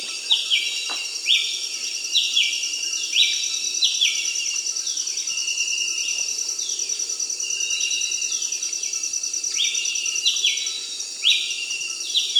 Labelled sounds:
Masked Crimson Tanager (Ramphocelus nigrogularis)
- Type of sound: song
- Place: Sani Lodge, Sucumbíos, Ecuador
- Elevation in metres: 240
- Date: 2019-05-18 05:30